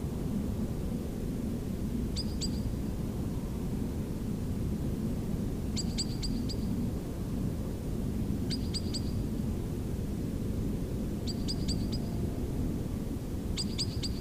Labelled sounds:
Common Blackbird (Turdus merula)
- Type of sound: alarm call